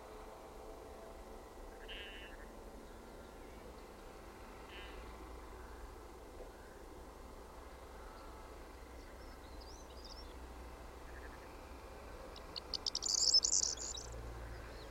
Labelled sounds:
Corn Bunting (Emberiza calandra)
- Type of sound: song